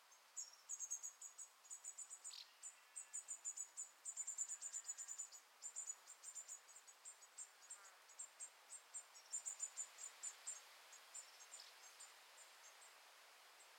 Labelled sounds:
Dunnock (Prunella modularis)
- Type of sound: begging call, call
- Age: juvenile
- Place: Underhill Farm, Peak National Park, Staffordshire, England, United Kingdom
- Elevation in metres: 340
- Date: 2017-08-05 09:00
- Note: solicitation call from HY bird